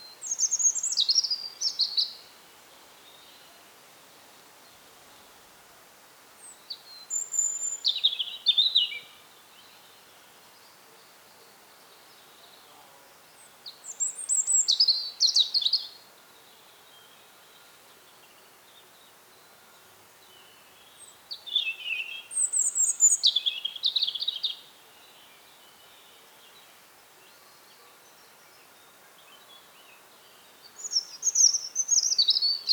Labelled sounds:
European Robin (Erithacus rubecula)
- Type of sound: song